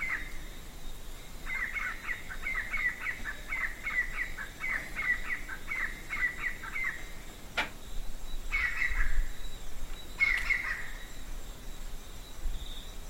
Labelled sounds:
Crested Francolin (Ortygornis sephaena)
- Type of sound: call